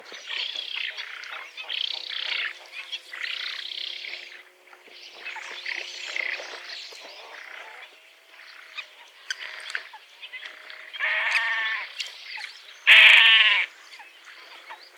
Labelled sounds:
Eurasian Spoonbill (Platalea leucorodia)
- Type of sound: call, calls while feeding
- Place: Vauvert, Gard, Occitanie, France
- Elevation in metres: 0
- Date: 2017-07-22 06:30